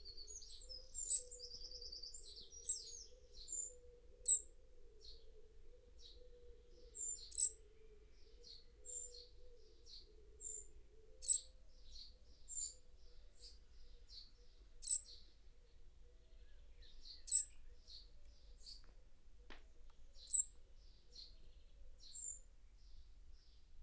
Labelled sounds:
Eurasian Wren (Troglodytes troglodytes)
- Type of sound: call